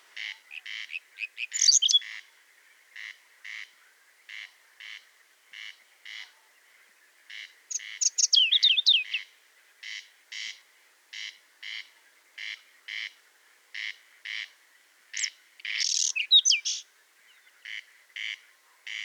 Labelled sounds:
Whinchat (Saxicola rubetra)
- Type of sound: song
- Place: Soulaire-et-Bourg, Maine-et-Loire, Pays de la Loire, France
- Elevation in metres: 20
- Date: 2019-05-25 04:00